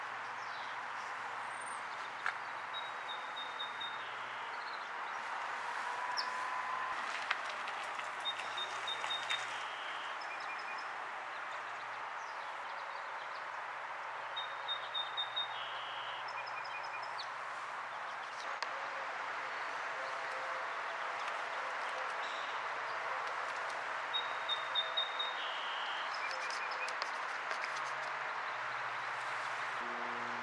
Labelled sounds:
Song Sparrow (Melospiza melodia)
- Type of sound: song
- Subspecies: heermanni
- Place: Fallbrook, San Diego County, California, United States
- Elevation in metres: 110
- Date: 2016-02-20 08:00